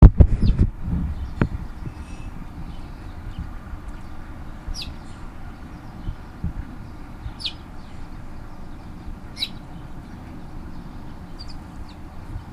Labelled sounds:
House Sparrow (Passer domesticus)
- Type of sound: call, song
- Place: sevilla, andalucía, Spain
- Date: 2014-04-16